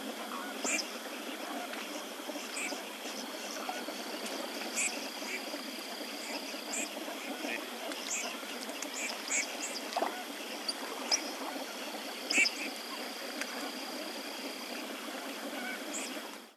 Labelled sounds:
Red-crested Pochard (Netta rufina)
- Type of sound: call
- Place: La Puebla del Río, Sevilla, Spain
- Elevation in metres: 10
- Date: 2016-02-04 22:30
- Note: Recorded at night in a big but shallow lake with plenty of shore vegetation